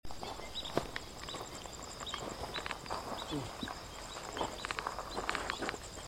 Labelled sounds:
Black-winged Stilt (Himantopus himantopus)
- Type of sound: flight call
- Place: Sheq River, near Hadibo, Socotra, Yemen
- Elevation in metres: 20
- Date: 2014-01-02 18:00
- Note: Flying along the wadi in the dark